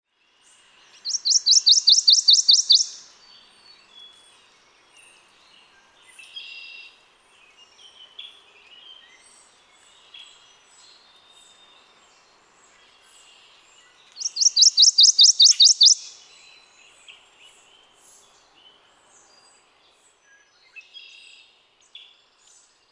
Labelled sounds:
Prothonotary Warbler (Protonotaria citrea)
- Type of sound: call, song
- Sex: male
- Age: adult
- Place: Les Arends Forest Preserve, Kane County, Illinois, United States
- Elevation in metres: 200
- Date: 2020-06-07 06:57
- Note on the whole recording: Three cuts (each recorded one right after the other) from the same male, singing from anywhere between four and twelve meters. Volume changes with the bird's direction and height in the canopy. A few times I lost the bird's position as it moved behind leaves, so volume drops at those times as well